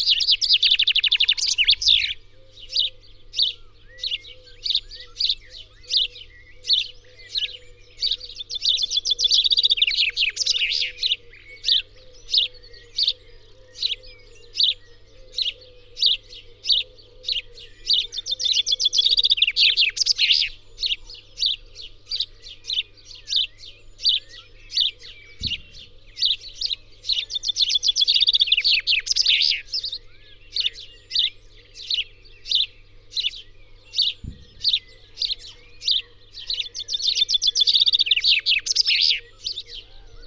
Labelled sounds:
Common Chaffinch (Fringilla coelebs)
- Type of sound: song